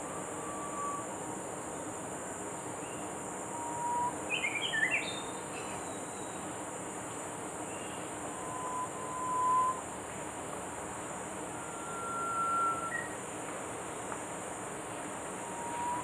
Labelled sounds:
Palau Bush Warbler (Horornis annae)
- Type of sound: song